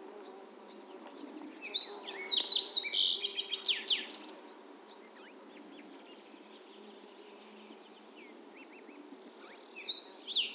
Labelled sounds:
Mountain Quail (Oreortyx pictus)
- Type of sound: call